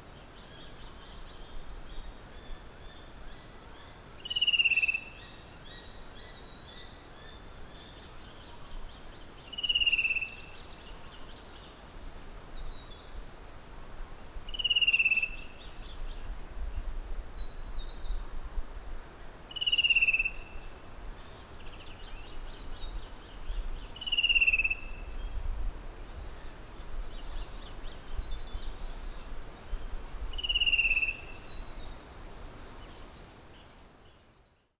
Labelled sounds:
Chestnut-breasted Cuckoo (Cacomantis castaneiventris)
- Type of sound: call